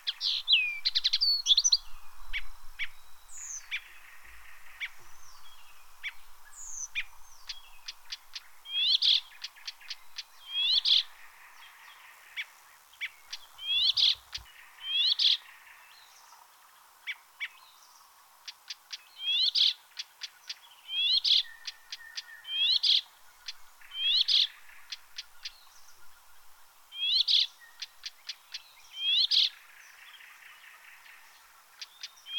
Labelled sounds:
Blyth's Reed Warbler (Acrocephalus dumetorum)